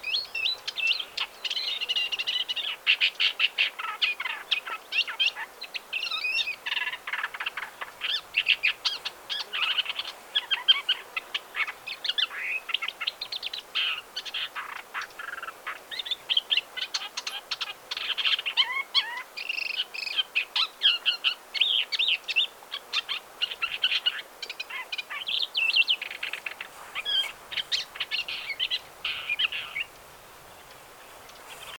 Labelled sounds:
Isabelline Shrike (Lanius isabellinus)
- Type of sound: song